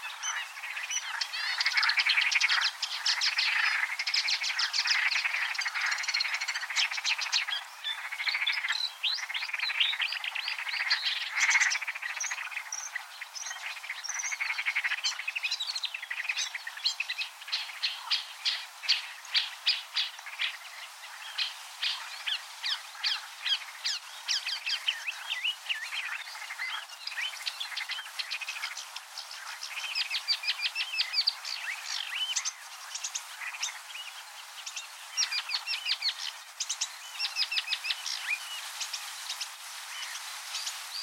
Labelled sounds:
Marsh Warbler (Acrocephalus palustris)
- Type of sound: song
- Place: Westbroek, De Bilt, Utrecht, Netherlands
- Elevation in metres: 0
- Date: 2018-05-15 14:08
- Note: Test